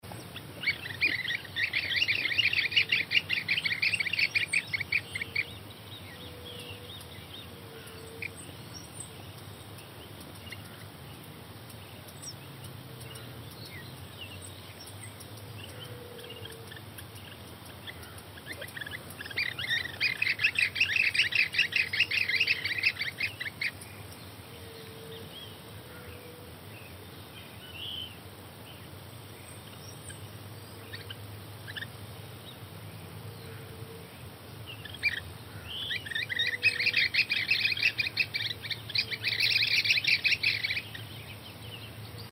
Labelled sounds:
Yellow Tyrannulet (Capsiempis flaveola)
- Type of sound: song
- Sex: female, male
- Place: Tanquã, Rio Piracicaba, Piracicaba, São Paulo, Brazil
- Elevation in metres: 460
- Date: 2013-09-07 07:30